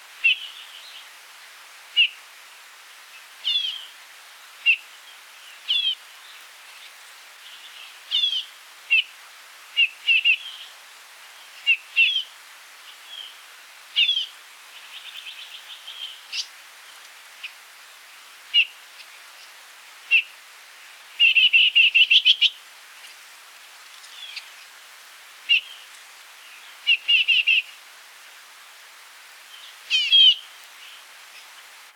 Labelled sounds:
Stripe-throated Yuhina (Yuhina gularis)
- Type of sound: call